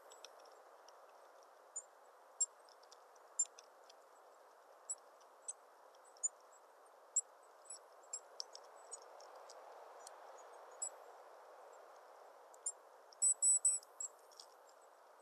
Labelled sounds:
Willow Tit (Poecile montanus)
- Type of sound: call